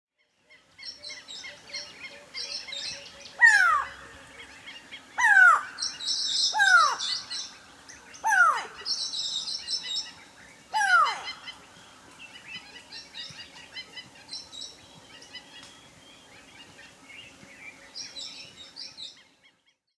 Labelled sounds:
Grey Go-away-bird (Crinifer concolor)
- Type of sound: call
- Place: Kafue National Park, Zambia
- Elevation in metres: 1100
- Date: 2023-08-21 06:30